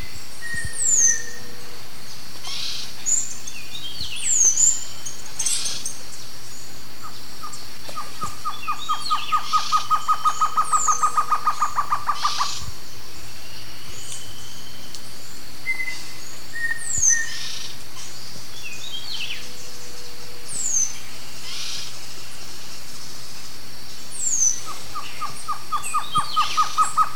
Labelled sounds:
Baird's Trogon (Trogon bairdii)
- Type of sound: song